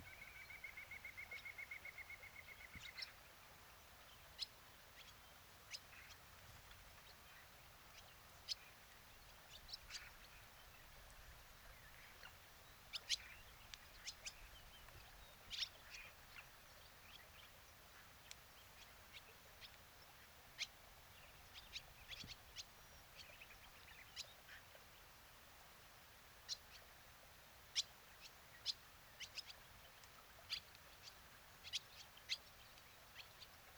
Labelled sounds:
Barn Swallow (Hirundo rustica)
- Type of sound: flight call